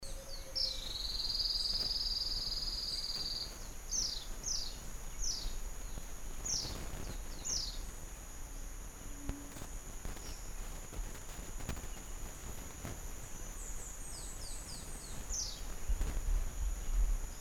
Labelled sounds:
Foothill Elaenia (Myiopagis olallai)
- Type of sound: call, song
- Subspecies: olallai
- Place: Reserva Natural La Isla Escondida, Colombia
- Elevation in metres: 830
- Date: 2017-03-13 15:30
- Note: One individual seen and recorded while travelling with a mixed flock joined by Piculus leucolaemus, Myiarchus tuberculifer, Tachyphonus cristatus, Tangara chilensis, Tangara punctata, Cyanerpes caeruleus, Cardellina canadensis, and Euphonia xanthogaster. SAME place where almost a year ago we found this subspecies NEW for Colombia. See XC322061 and XC322062